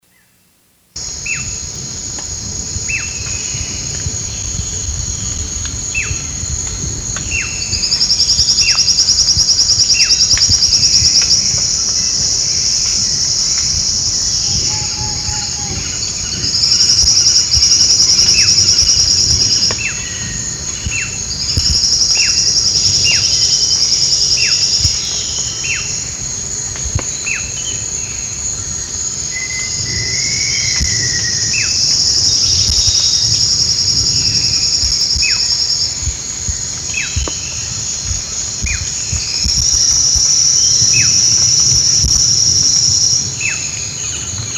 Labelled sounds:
Yellow-billed Jacamar (Galbula albirostris)
- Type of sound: call
- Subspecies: chalcocephala
- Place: Orellana: 'Maxus' road km 37 (27 km SSE Pompeya), Ecuador
- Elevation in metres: 250
- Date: 1994-11-02 6:15